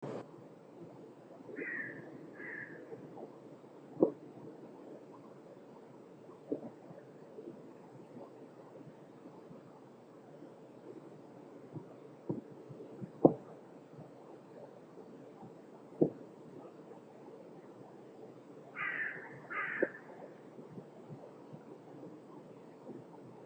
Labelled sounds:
Carrion Crow (Corvus corone)
- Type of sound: call
- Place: Augsburg, Siebenbrunn-Süd north, Germany
- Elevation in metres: 500
- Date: 2017-09-29 10:30